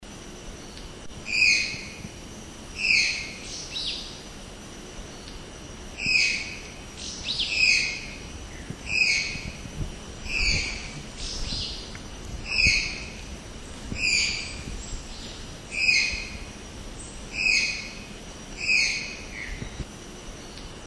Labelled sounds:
Channel-billed Toucan (Ramphastos vitellinus)
- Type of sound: call
- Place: Serra do Ouro, Estação Ecológica de Murici, Murici, Alagoas, Brazil
- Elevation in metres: 480
- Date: 2009-01-18 07:30